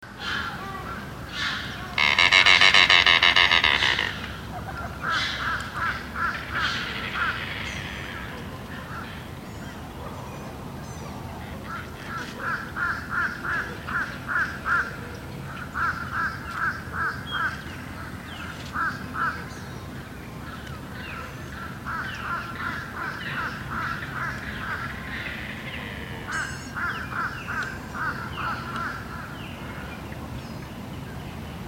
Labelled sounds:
Anhinga (Anhinga anhinga)
- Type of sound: call
- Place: Circle B Bar Reserve, Lakeland, Polk County, Florida, United States
- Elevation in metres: 30
- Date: 2019-01-14 12:59